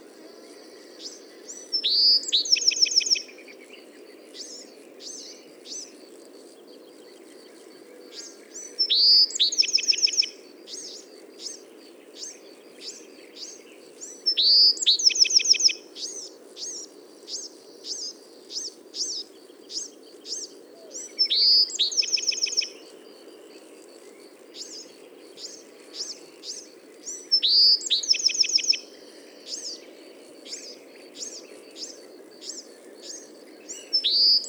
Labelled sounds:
Bewick's Wren (Thryomanes bewickii)